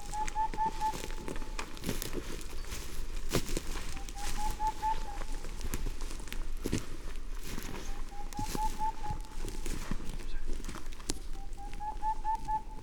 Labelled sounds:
Boreal Owl (Aegolius funereus)
- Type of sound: call